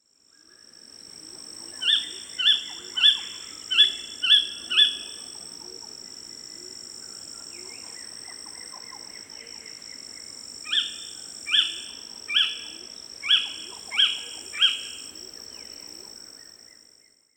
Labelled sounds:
Yellow-spotted Honeyeater (Meliphaga notata)
- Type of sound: song
- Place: Stewart Creek Valley, Queensland, Australia
- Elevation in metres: 20
- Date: 2013-11-21 07:30